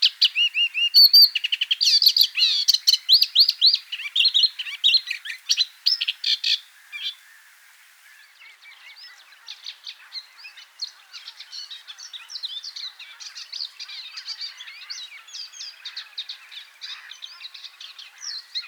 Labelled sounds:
Moustached Warbler (Acrocephalus melanopogon)
- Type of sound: song